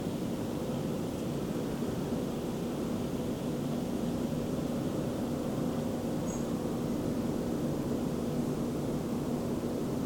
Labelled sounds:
Spotted Flycatcher (Muscicapa striata)
- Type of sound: nocturnal flight call
- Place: Moeskroen, Henegouwen, Waals Gewest, Belgium
- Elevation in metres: 30
- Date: 2020-05-27 02:12